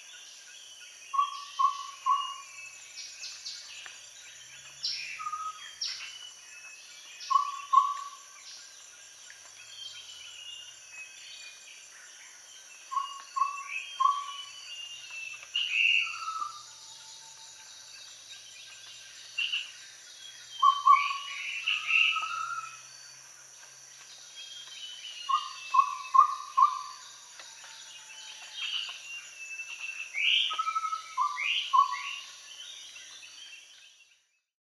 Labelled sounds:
Chestnut-rumped Babbler (Stachyris maculata)